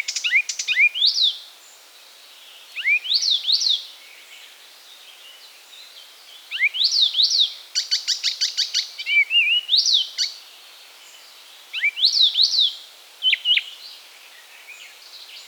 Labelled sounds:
Icterine Warbler (Hippolais icterina)